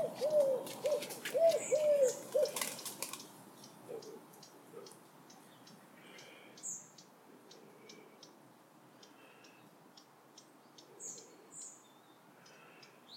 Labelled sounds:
Spotted Flycatcher (Muscicapa striata)
- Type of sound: call